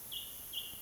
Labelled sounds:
White-throated Treecreeper (Cormobates leucophaea)
- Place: Springbrook National Park, Australia
- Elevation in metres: 150
- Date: 2020-11-09 21:00
- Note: Recorded using an AudioMoth 1 metre above the ground in rainforest